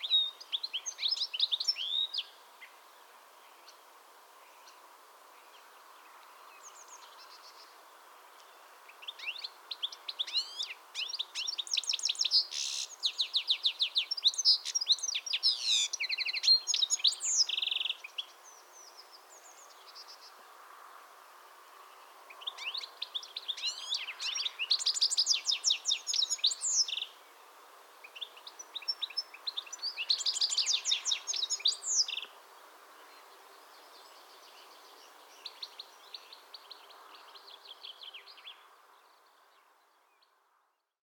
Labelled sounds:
European Goldfinch (Carduelis carduelis)
- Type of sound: song